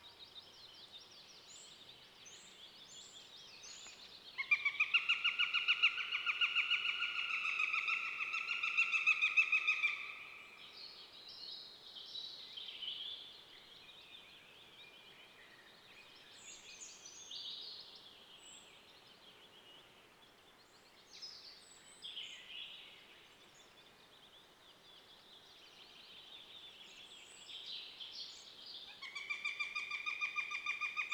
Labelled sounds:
Northern Goshawk (Accipiter gentilis)
- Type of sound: call